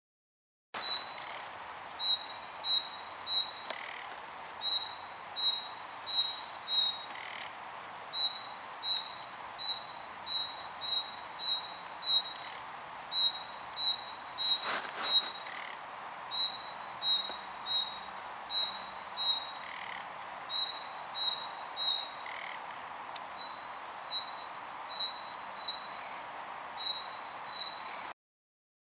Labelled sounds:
Common Nightingale (Luscinia megarhynchos)
- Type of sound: call
- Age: adult
- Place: Budapest, Budapest, Budapest, Hungary
- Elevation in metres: 120
- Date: 2021-07-08 06:30